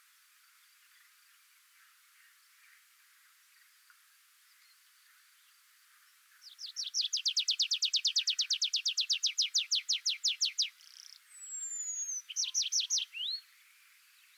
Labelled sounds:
Tree Pipit (Anthus trivialis)
- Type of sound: song